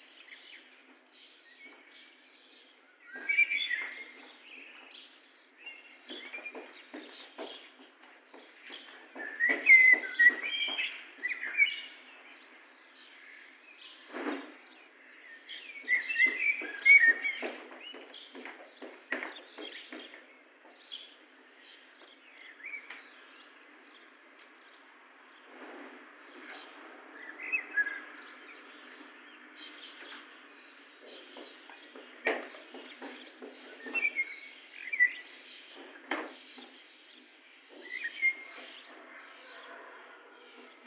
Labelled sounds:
Common Blackbird (Turdus merula)
- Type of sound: song